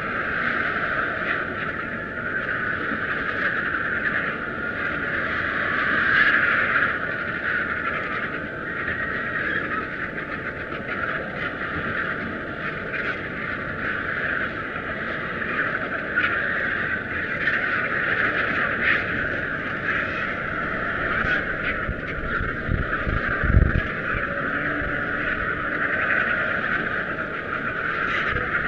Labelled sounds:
Griffon Vulture (Gyps fulvus)
- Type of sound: Hissing and croaking cries in a feast